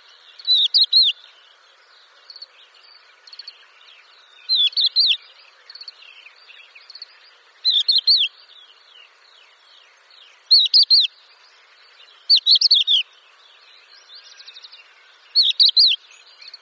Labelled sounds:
Crested Lark (Galerida cristata)